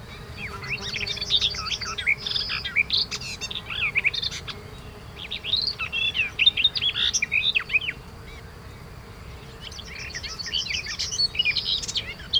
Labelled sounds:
Garden Warbler (Sylvia borin)